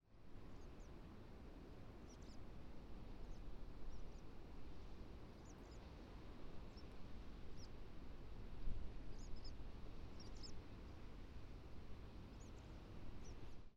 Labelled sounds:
Barn Swallow (Hirundo rustica)
- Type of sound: flight call
- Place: Grenen, Skagen, Frederikshavn Municipality, North Denmark Region, Denmark
- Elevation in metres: 0
- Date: 2022-08-21 07:20